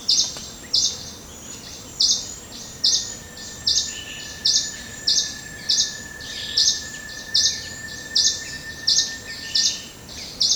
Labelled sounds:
Long-billed Hermit (Phaethornis longirostris)
- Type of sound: song